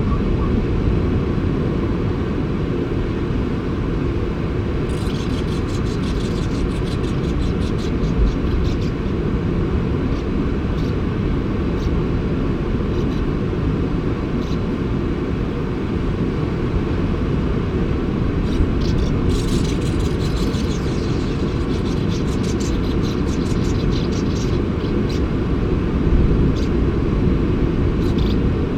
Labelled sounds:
Sand Martin (Riparia riparia)